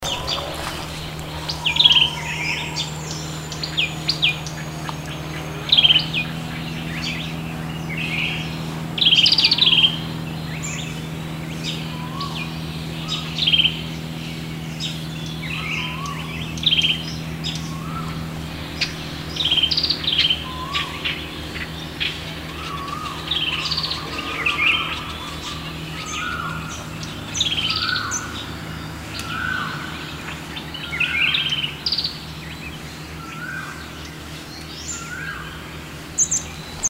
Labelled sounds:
Common Tailorbird (Orthotomus sutorius)
- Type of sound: call
- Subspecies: maculicollis
- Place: Kaeng Krachan National Park Head Quarters, Phetchaburi, Thailand
- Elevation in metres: 150
- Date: 2012-01-26